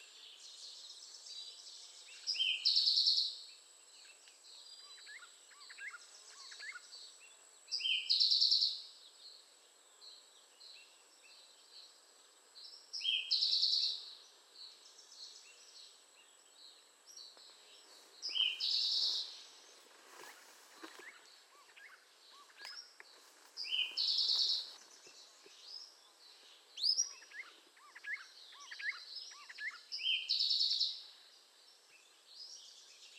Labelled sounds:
Spotted Towhee (Pipilo maculatus)
- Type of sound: song